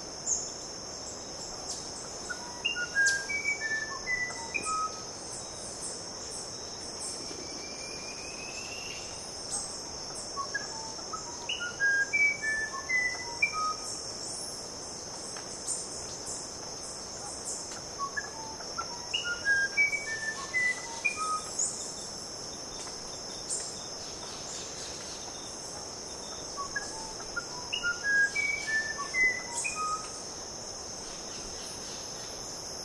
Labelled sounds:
Musician Wren (Cyphorhinus arada)
- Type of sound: song